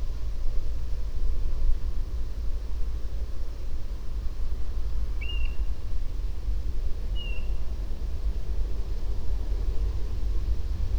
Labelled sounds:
European Golden Plover (Pluvialis apricaria)
- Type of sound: call, flight call
- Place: Copper Lane, Meath, County Meath, Ireland
- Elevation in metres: 90
- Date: 2023-11-29 01:00